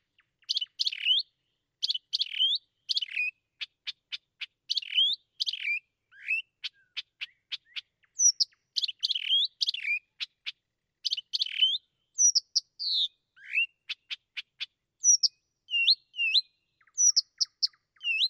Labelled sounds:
Blyth's Reed Warbler (Acrocephalus dumetorum)
- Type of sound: song